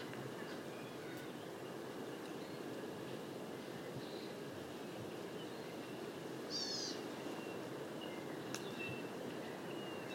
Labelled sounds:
Hawaii Amakihi (Chlorodrepanis virens)
- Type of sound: call